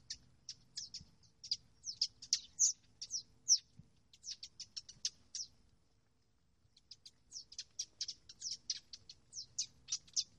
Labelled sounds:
Black-headed Weaver (Ploceus melanocephalus)